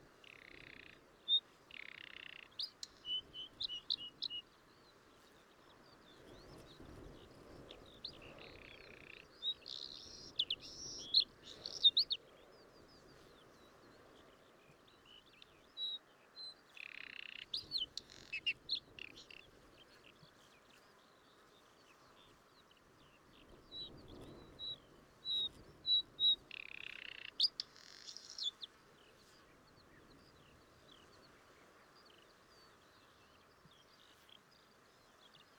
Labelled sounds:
Bluethroat (Luscinia svecica)
- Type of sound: song